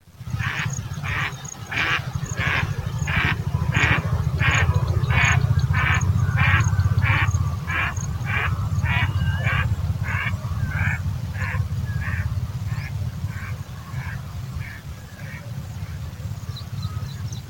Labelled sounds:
Indian Spot-billed Duck (Anas poecilorhyncha)
- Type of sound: flight call
- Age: adult
- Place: Chennai, Kanchipuram, Tamil Nadu, India
- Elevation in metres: 10
- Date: 2020-08-03 09:00